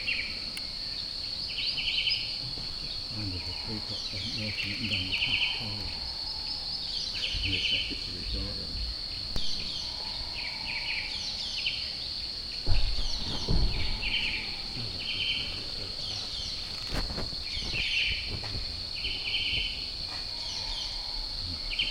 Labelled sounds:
Blyth's Shrike-babbler (Pteruthius aeralatus)
- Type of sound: song
- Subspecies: ricketti
- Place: Jianfengling Nature Reserve, Hainan Island, China
- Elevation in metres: 950
- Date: 2017-05-11 06:30